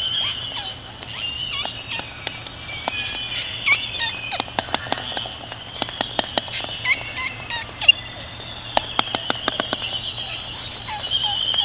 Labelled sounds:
Laysan Albatross (Phoebastria immutabilis)